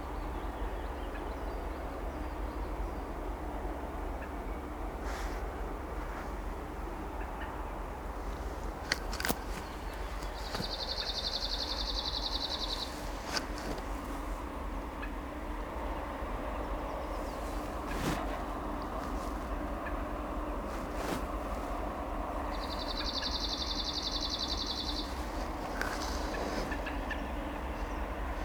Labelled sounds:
Arctic Warbler (Phylloscopus borealis)
- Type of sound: song